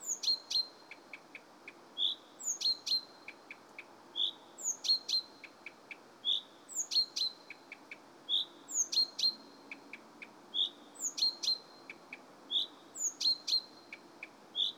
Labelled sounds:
Blyth's Reed Warbler (Acrocephalus dumetorum)
- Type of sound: song